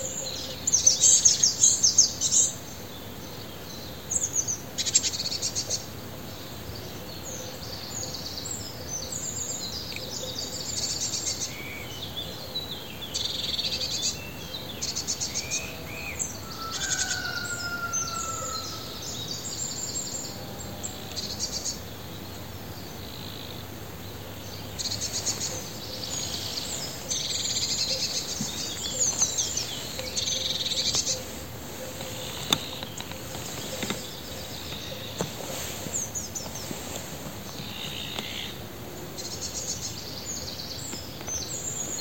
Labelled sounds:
Great Tit (Parus major)
- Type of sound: alarm call